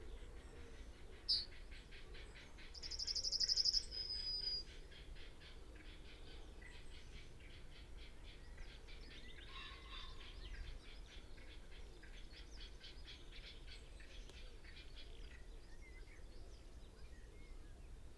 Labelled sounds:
Yellowhammer (Emberiza citrinella)
- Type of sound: call, song
- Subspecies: citrinella
- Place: Ryedale District, (near West Lutton), North Yorkshire, England, United Kingdom
- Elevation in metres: 100
- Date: 2021-04-09 07:03